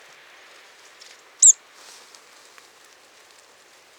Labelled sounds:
Olive-backed Pipit (Anthus hodgsoni)
- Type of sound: flight call
- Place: Île-de-Sein, Finistère, Bretagne, France
- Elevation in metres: 0
- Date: 2022-10-08 08:30